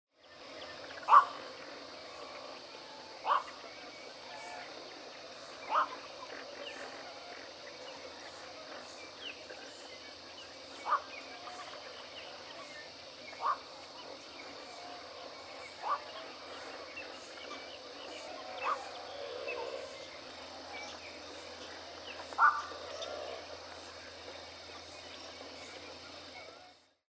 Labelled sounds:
Black-crowned Night Heron (Nycticorax nycticorax)
- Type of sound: flight call
- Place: Orlando Wetlands, Christmas, Orange County, Florida, United States
- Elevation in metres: 0
- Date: 2014-03-23 07:30
- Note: flying across marsh